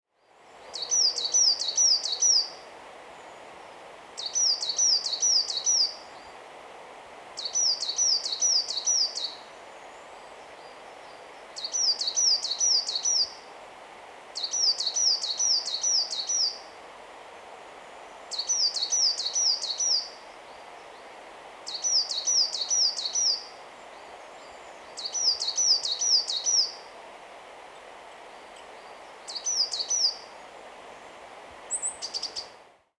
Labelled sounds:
Coal Tit (Periparus ater)
- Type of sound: song
- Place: Montfort-sur-Boulzane, Aude, Occitanie, France
- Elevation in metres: 1200
- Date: 2022-02-26 17:45
- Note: High-pass filtered. sd702 + pro mini parabolic + pluggy em272